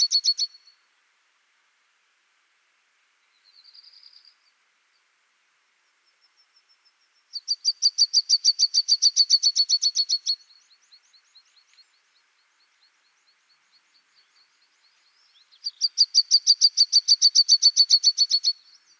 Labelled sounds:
Water Pipit (Anthus spinoletta)
- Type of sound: song